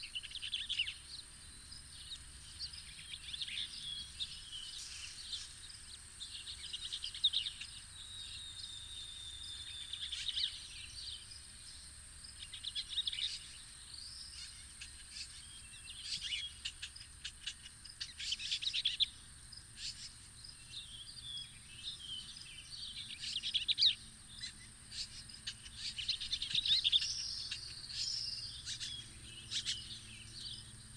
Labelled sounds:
Bell's Vireo (Vireo bellii)
- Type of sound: song
- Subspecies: arizonae
- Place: Privanzas Los Mochis Ahome, Sinaloa, Mexico
- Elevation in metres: 10
- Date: 2019-07-08 07:30